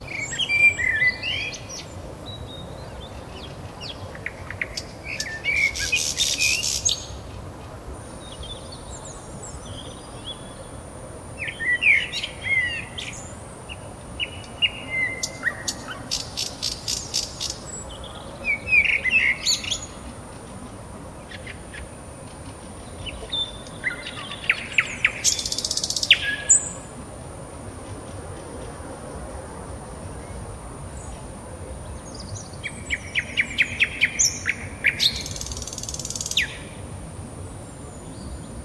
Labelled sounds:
Thrush Nightingale (Luscinia luscinia)
- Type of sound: song
- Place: Järvenpää, Helsinki, Uusimaa, Finland
- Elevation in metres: 40
- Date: 2018-05-15 22:30